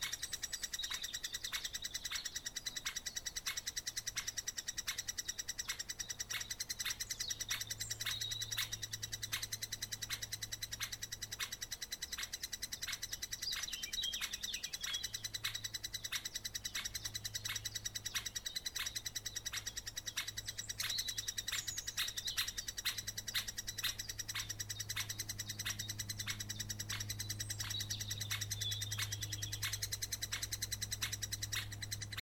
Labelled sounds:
Eurasian Three-toed Woodpecker (Picoides tridactylus)